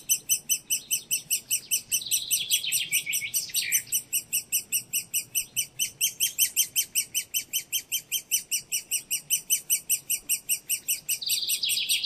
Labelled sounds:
Great Spotted Woodpecker (Dendrocopos major)
- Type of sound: begging call